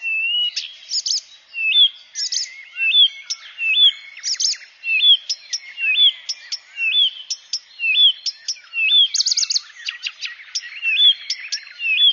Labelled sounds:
Blyth's Reed Warbler (Acrocephalus dumetorum)